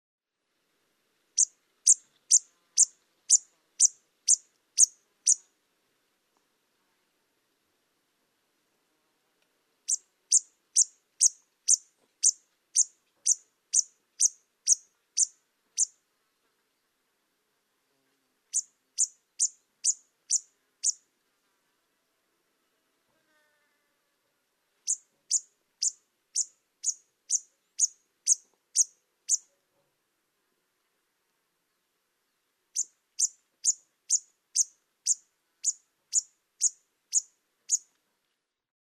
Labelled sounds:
Sparkling Violetear (Colibri coruscans)